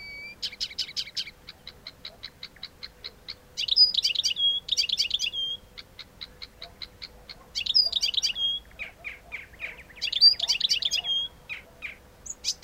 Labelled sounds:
Blyth's Reed Warbler (Acrocephalus dumetorum)
- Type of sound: song